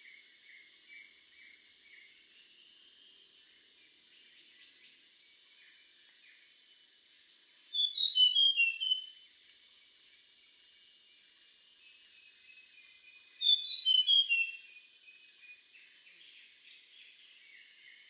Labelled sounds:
Indochinese Blue Flycatcher (Cyornis sumatrensis)
- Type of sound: song